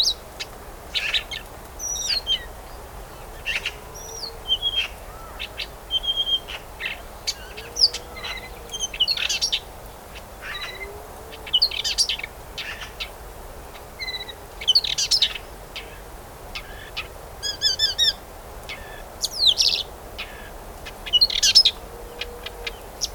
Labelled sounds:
Blyth's Reed Warbler (Acrocephalus dumetorum)
- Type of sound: song